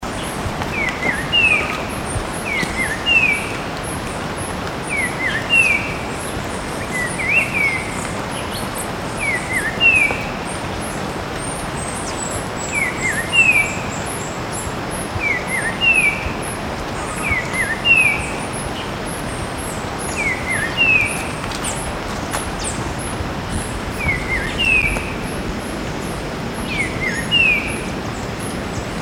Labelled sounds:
Slate-colored Grosbeak (Saltator grossus)
- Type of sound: song
- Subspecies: saturatus
- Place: Pichincha: Tatalá parking lot, Ecuador
- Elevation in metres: 820
- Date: 2023-03-18 07:54